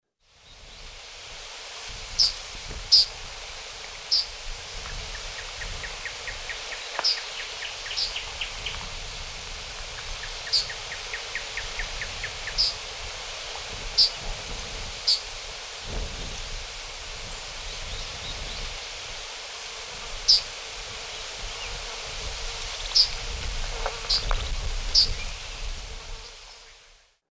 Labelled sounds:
Tumbes Hummingbird (Thaumasius baeri)
- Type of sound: call
- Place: Loja: 12 km N of El Empalme, Ecuador
- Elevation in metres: 950
- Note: Moore et al. 2013: Bird Sounds of Ecuador DVD A male and a female